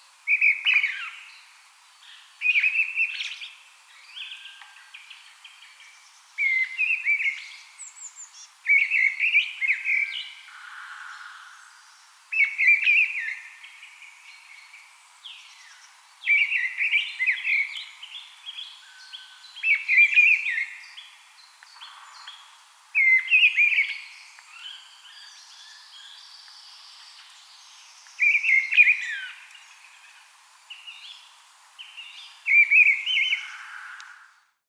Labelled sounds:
Mistle Thrush (Turdus viscivorus)
- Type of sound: song